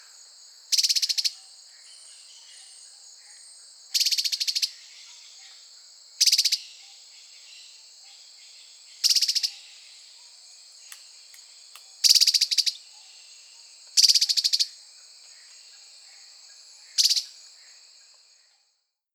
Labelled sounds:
Slate-colored Antbird (Myrmelastes schistaceus)
- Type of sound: call
- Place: Reserva Natural Palmarí, Rio Javarí, AM, Brazil
- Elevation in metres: 80
- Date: 2018-10-13 07:30